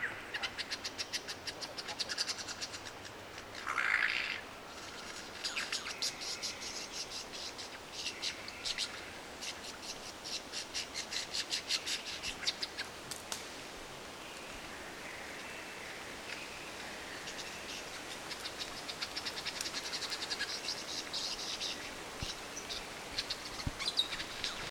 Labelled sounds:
Superb Lyrebird (Menura novaehollandiae)
- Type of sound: song